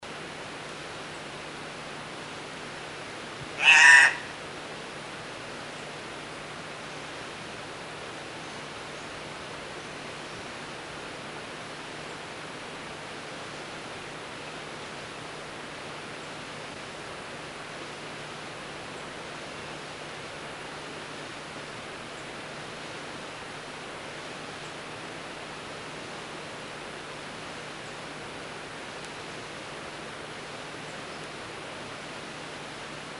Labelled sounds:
Andean Cock-of-the-rock (Rupicola peruvianus)
- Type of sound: song, lek song
- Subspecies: aequatorialis
- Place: Napo: 'Cabañas San Isidro', 1-2 km SW Cosanga, Ecuador
- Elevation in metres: 2050
- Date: 2002-03-18 16:45